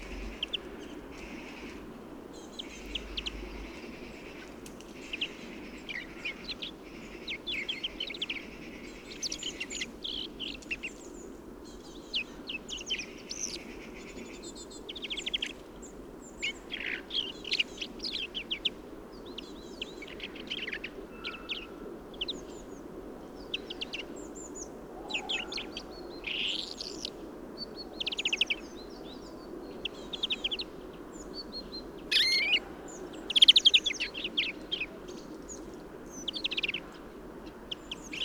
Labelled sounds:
European Greenfinch (Chloris chloris)
- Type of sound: song
- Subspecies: chloris
- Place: Leipzig, Paunsdorf, Germany
- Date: 2009-01-09 16:38